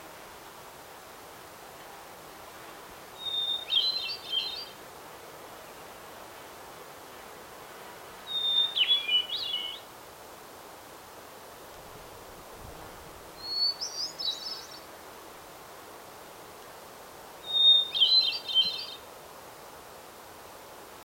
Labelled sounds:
Hermit Thrush (Catharus guttatus)
- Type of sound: song